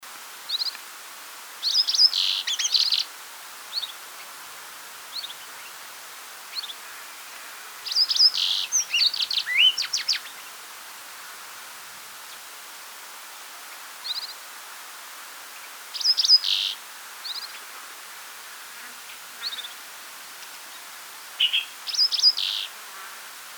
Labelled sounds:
Brimstone Canary (Crithagra sulphurata)
- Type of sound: call, song
- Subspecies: sulphurata
- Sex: male
- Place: Kwaa ttu camp, Swartland Local Municipality, West Coast DC, Western Cape, South Africa
- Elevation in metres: 80
- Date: 2019-10-20 12:35